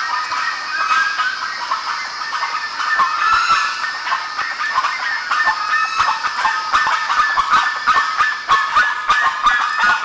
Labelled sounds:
Cauca Guan (Penelope perspicax)
- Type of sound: alarm call